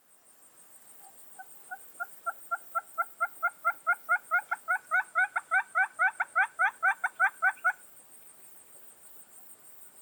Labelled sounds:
Western Red-billed Hornbill (Tockus kempi)
- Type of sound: song
- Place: Lagune de Somone (Dalaal Diam), Senegal
- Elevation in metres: 0
- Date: 2017-10-09 18:30